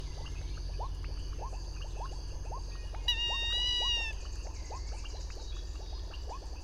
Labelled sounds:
Purple Gallinule (Porphyrio martinica)
- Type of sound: call
- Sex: male
- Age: adult
- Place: Asociación Ambiental Finca Cántaros, Costa Rica
- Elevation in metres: 1200
- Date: 2022-04-29 10:00